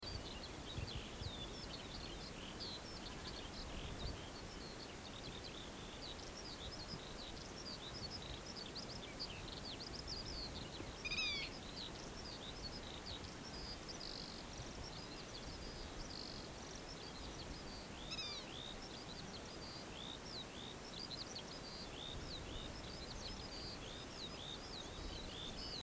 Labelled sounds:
Black-tailed Godwit (Limosa limosa)
- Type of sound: alarm call
- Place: Fetlar, Shetland, United Kingdom
- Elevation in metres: 120
- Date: 2010-05-28